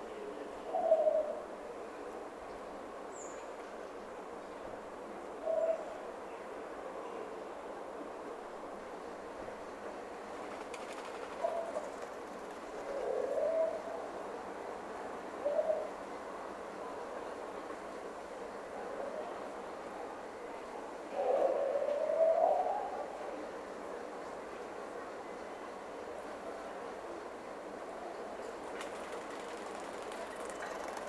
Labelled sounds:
Spotted Dove (Spilopelia chinensis)
- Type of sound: call, song
- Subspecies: chinensis
- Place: Tianlin Community, Shanghai, China
- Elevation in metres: 10
- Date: 2022-06-03 10:57
- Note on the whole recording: Sony PCM-D10 a series of single syllable calls